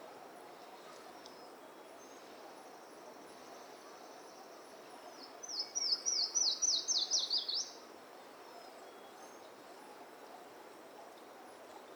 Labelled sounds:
Yellow-throated Warbler (Setophaga dominica)
- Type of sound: song